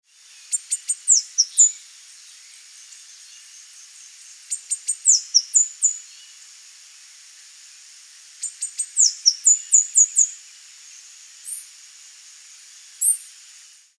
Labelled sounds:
Saffron-billed Sparrow (Arremon flavirostris)
- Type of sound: song
- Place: Reserva El Bagual, Formosa, Argentina